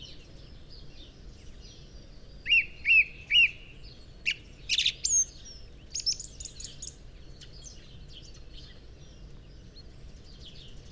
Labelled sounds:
Song Thrush (Turdus philomelos)
- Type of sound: song
- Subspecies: clarkei
- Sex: male
- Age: adult
- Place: Ryedale District (near Helperthorpe), North Yorkshire, England, United Kingdom
- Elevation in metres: 80
- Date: 2021-02-21 07:05